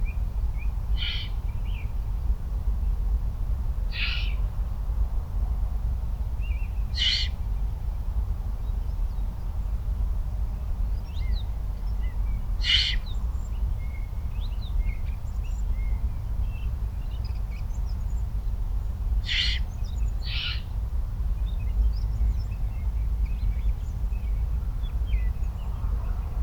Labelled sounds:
Eurasian Eagle-Owl (Bubo bubo)
- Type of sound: begging call
- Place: Protected species, Sweden
- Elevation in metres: 30
- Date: 2022-06-03 23:00